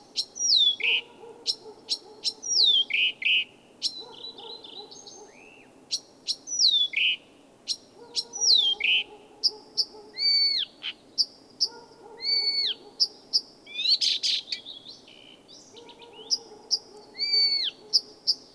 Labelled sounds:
Blyth's Reed Warbler (Acrocephalus dumetorum)